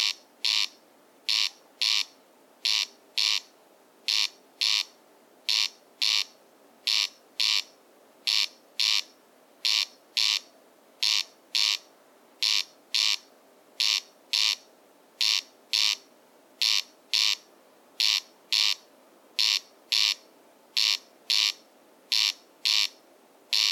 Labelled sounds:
Corn Crake (Crex crex)
- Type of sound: song